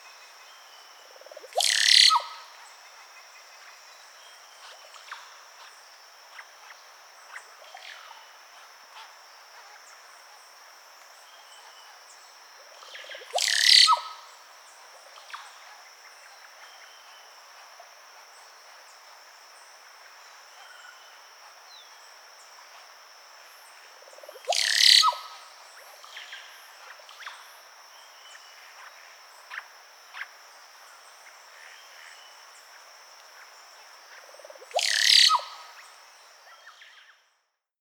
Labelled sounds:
Russet-backed Oropendola (Psarocolius angustifrons)
- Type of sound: song
- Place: Reserva Natural La Isla Escondida, Orito, Putumayo, Colombia
- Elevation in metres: 850
- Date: 2020-12-10 17:30